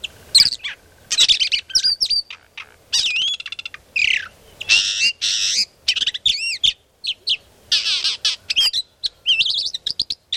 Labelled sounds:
Mocking Cliff Chat (Thamnolaea cinnamomeiventris)
- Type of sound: song